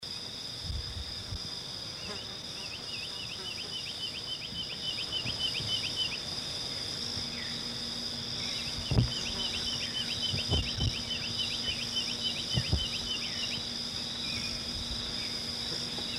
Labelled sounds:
Olivaceous Greenlet (Hylophilus olivaceus)
- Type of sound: song
- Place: Zamora-Chinchipe: Bellavista, Palanda-Zumba road, Ecuador
- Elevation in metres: 1350
- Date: 2001-02-14